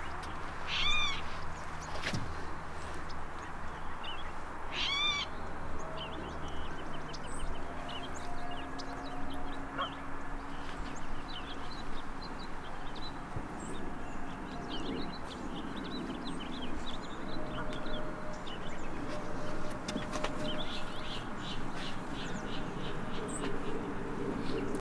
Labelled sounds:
Virginia Rail (Rallus limicola)
- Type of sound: call